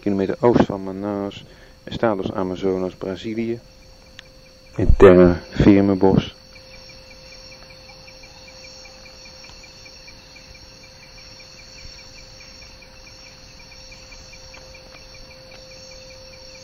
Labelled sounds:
Osteocephalus oophagus